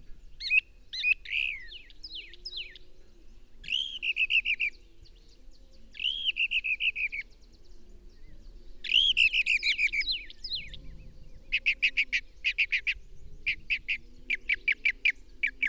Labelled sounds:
Northern Mockingbird (Mimus polyglottos)
- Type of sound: song